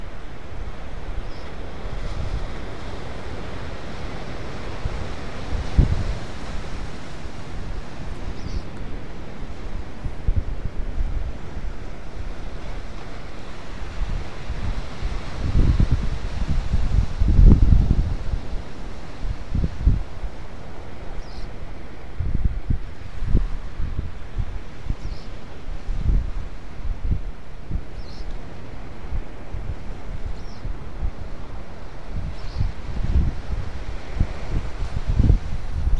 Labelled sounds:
New Zealand Pipit (Anthus novaeseelandiae)
- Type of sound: call
- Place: Lower Hutt, Lower Hutt City, Wellington, New Zealand
- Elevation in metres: 10
- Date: 2015-11-01 14:00